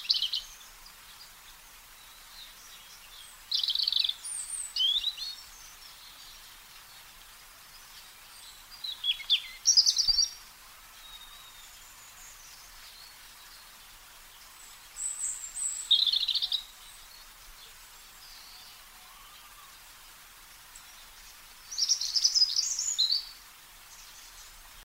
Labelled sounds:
European Robin (Erithacus rubecula)
- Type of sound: song